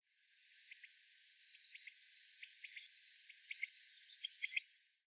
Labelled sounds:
Common Quail (Coturnix coturnix)
- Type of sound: flight call, song
- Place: Essen-Werden, Ruhrgebiet, Nordrhein-Westfalen, Germany
- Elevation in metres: 110
- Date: 2017-05-14 04:29